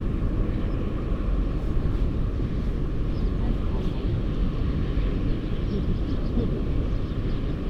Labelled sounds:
Horned Lark (Eremophila alpestris)
- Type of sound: flight call
- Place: Kilnsea, East Riding of Yorkshire, England, United Kingdom
- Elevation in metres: 0
- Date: 2018-10-22 08:30
- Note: Single bird as it flew south past the Warren at Spurn